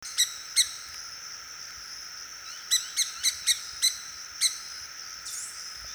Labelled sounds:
Santarem Parakeet (Pyrrhura amazonum)
- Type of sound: call
- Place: Darcinópolis, Darcinópolis, Tocantins, Brazil
- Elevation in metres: 300
- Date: 2019-02-23 05:30
- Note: FCF 2657